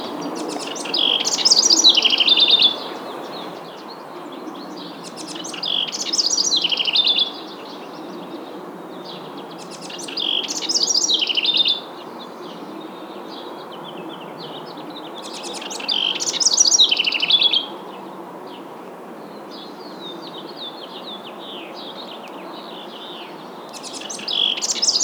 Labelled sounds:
House Wren (Troglodytes aedon)
- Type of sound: call
- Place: Arvada, Jefferson County, Colorado, United States
- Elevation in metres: 1700
- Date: 2014-05-10 06:00